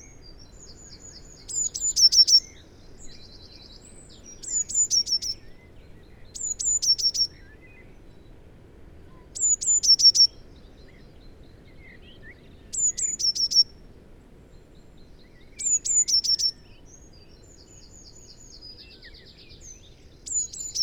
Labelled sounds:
Eurasian Blue Tit (Cyanistes caeruleus)
- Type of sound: song